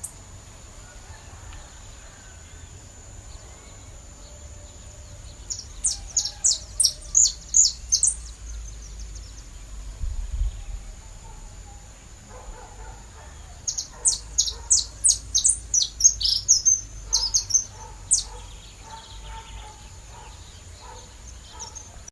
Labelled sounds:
Saffron Finch (Sicalis flaveola)
- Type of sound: song